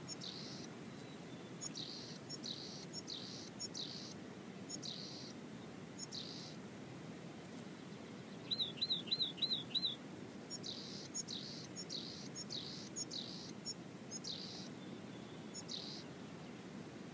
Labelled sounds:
Rock Wren (Salpinctes obsoletus)
- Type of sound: song